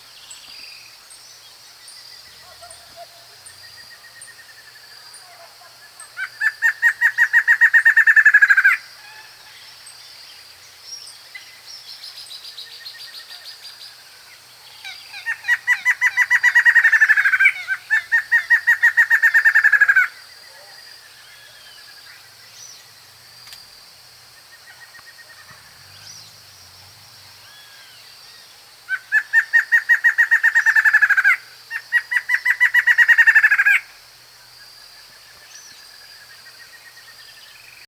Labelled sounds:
Chestnut-backed Antshrike (Thamnophilus palliatus)
- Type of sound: song